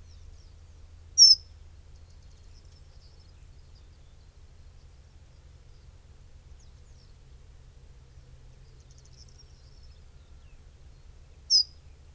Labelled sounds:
Dunnock (Prunella modularis)
- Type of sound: call